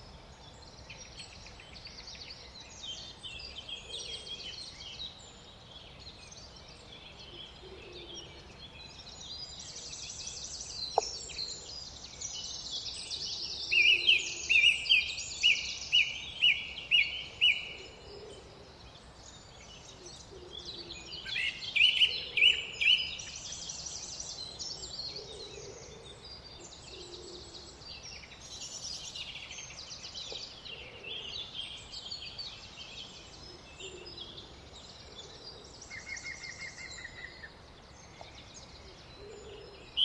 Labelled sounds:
Song Thrush (Turdus philomelos)
- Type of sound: song